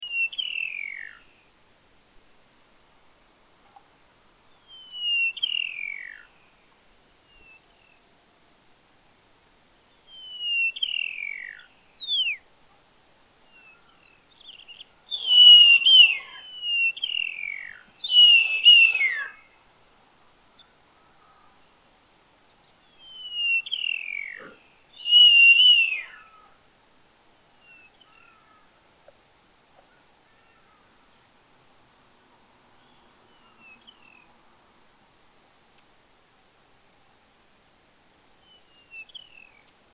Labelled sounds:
African Rock Pipit (Anthus crenatus)
- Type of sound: song
- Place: Wakkerstroom area, Kwazulu-Natal, South Africa
- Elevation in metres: 1800
- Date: 2018-12-22 06:15